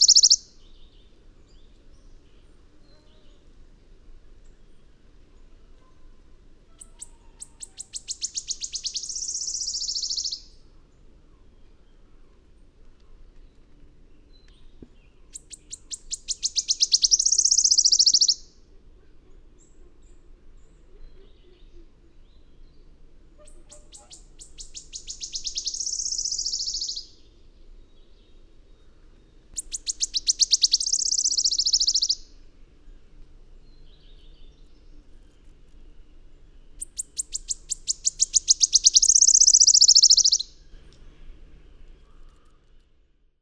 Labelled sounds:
Wood Warbler (Phylloscopus sibilatrix)
- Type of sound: song